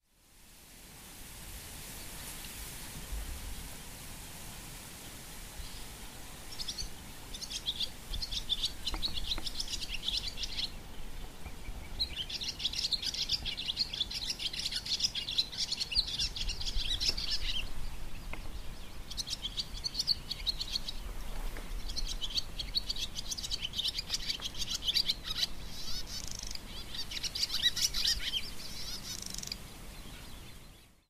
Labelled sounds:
Barn Swallow (Hirundo rustica)
- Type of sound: song
- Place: Lurgan, Craigavon, Northern Ireland, United Kingdom
- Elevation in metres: 10
- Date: 2014-08-05 15:00